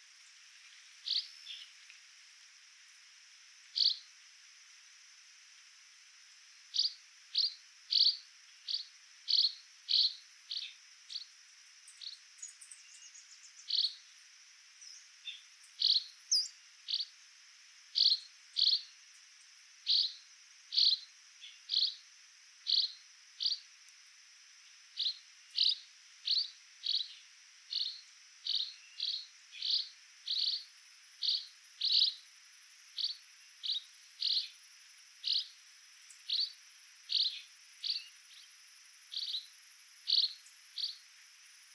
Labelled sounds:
Southern Rough-winged Swallow (Stelgidopteryx ruficollis)
- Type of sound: call